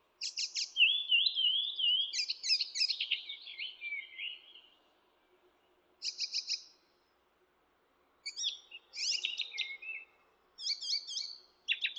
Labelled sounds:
Icterine Warbler (Hippolais icterina)
- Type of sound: song